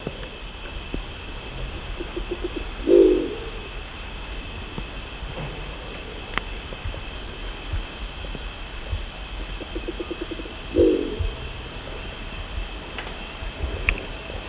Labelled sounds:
Crested Owl (Lophostrix cristata)
- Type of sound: call
- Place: Noel Kempff Mercado National Park, El Ecanto, Bolivia
- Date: 2002-10-30 18:50
- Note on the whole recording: Perch height 25 m. Distance to mike: 25 m. deep calls including tocking introductory notes. Habitat: Evergreen lowland forest, Terra firme forest. Ref: NKM01A15